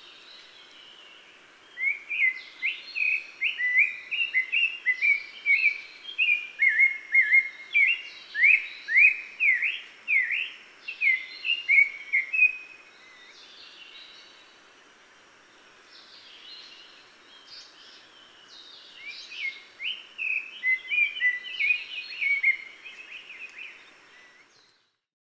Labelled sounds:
African Thrush (Turdus pelios)
- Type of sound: song